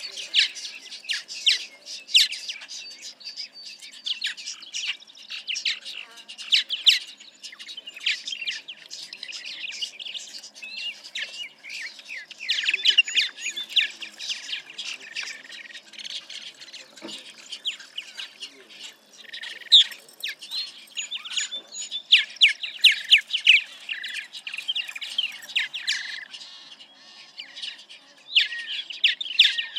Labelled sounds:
Purple Martin (Progne subis)
- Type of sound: song